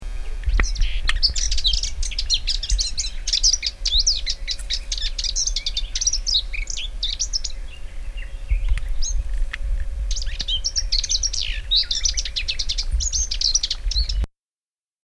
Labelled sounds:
Western Subalpine Warbler (Curruca iberiae)
- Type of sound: song
- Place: rouet, face au pic saint loup, face nord, France
- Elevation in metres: 500
- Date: 2010-06-06
- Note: there are interference sounds due to recording equipment